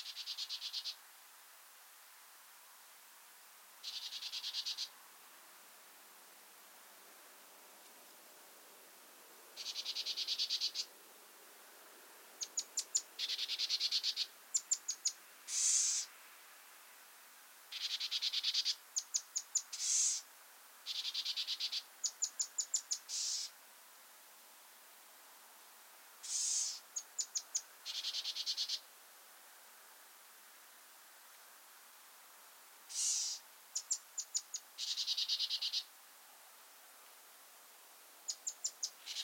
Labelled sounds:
Black-tailed Gnatcatcher (Polioptila melanura)
- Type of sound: song